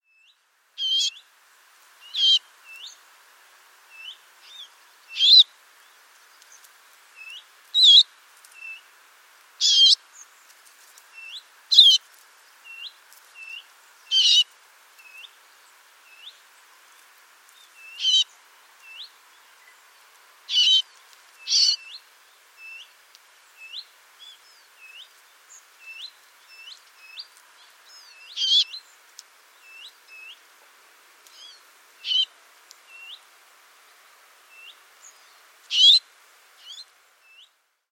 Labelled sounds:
Willow Warbler (Phylloscopus trochilus)
- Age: juvenile
- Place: Sør-Fron, Oppland, Norway
- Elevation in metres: 800
- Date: 2017-07-17 06:30
- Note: youngs